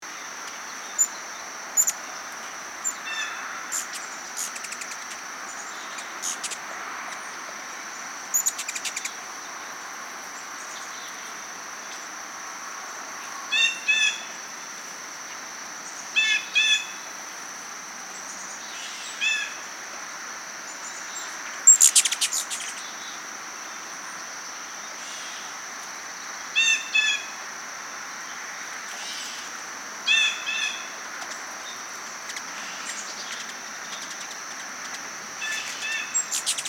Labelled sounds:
Ruby-throated Hummingbird (Archilochus colubris)
- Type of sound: call
- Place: Minnesota Valley NWR, Old Cedar Ave Bridge, Hennepin, Minnesota, United States
- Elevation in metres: 220
- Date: 2012-09-01 07:55
- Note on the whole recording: Natural calls from several birds foraging in a field of jewelweed (impatiens capensis)